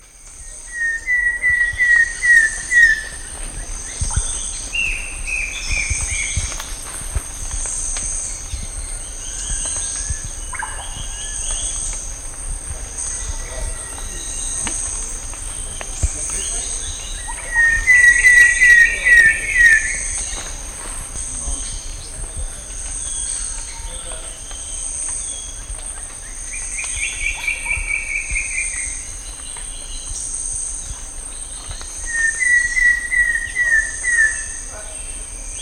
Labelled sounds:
Streak-chested Antpitta (Hylopezus perspicillatus)
- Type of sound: song
- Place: Darien Cana, Panama
- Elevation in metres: 600
- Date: 1995-04-15
- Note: ID certainty 100%. (Archiv. tape 28 side A track 22 seq. A)